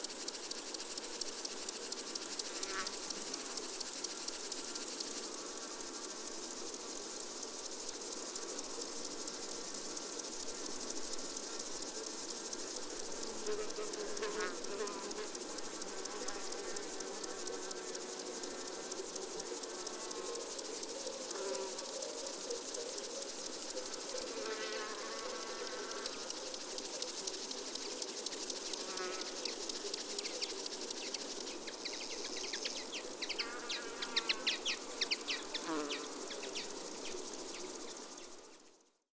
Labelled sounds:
Chorthippus apricarius
- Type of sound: calling song